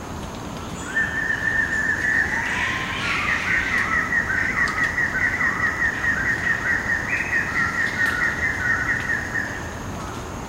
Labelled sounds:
White-crested Laughingthrush (Garrulax leucolophus)
- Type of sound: song
- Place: Bukit Batok Nature Park, Singapore
- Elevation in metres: 70
- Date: 2013-08-12 10:30